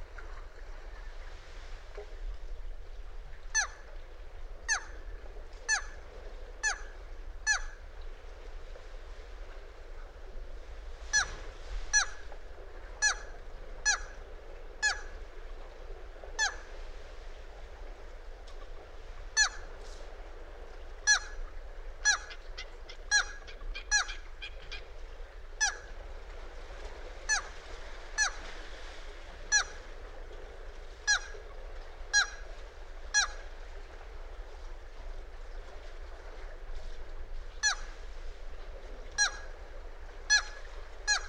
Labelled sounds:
Black-legged Kittiwake (Rissa tridactyla)
- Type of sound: call